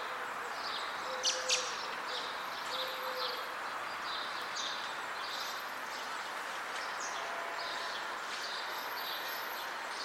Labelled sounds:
Common Blackbird (Turdus merula)
- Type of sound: alarm call